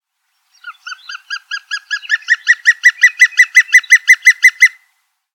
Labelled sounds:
Pale Chanting Goshawk (Melierax canorus)
- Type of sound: call
- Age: juvenile
- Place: JB Marks Local Municipality (near Quest Mine), Southern DC, North West, South Africa
- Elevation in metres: 1400
- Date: 2020-12-27 16:30
- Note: Calling from telephone pole alongside road